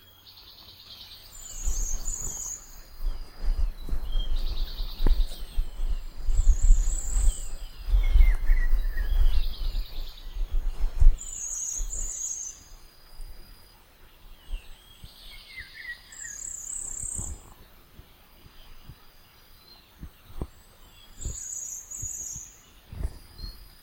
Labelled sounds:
Yellow-eyed Black Flycatcher (Melaenornis ardesiacus)
- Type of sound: call, song
- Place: Nyungwe NP, Rwanda
- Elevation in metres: 2000
- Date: 2014-09-03 08:00